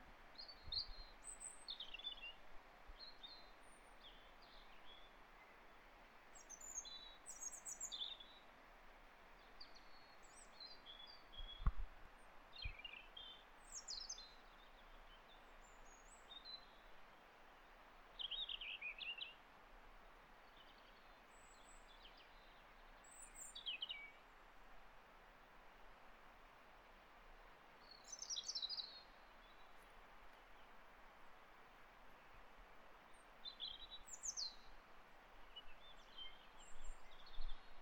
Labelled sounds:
European Robin (Erithacus rubecula)
- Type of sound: song
- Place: Priorat (near Margalef), Tarragona, Catalonia, Spain
- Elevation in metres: 550
- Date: 2020-05-26 08:00